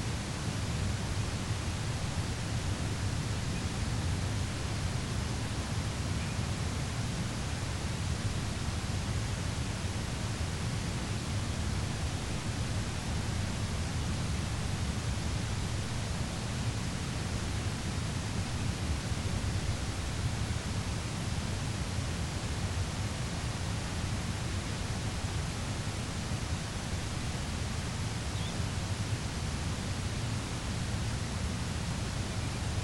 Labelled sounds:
Eurasian Whimbrel (Numenius phaeopus)
- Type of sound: nocturnal flight call